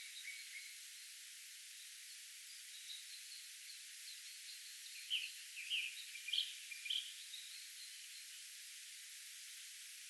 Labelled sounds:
Song Thrush (Turdus philomelos)
- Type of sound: song